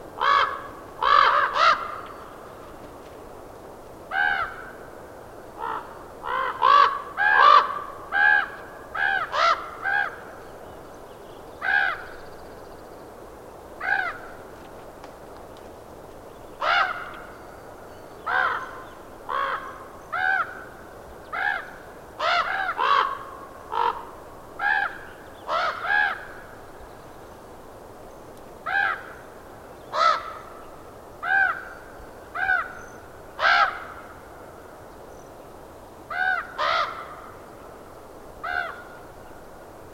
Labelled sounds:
Northern Raven (Corvus corax)
- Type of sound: call